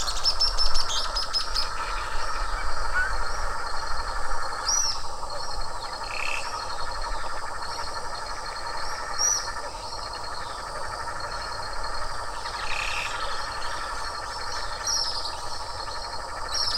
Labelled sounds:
Greater Ani (Crotophaga major)
- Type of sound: call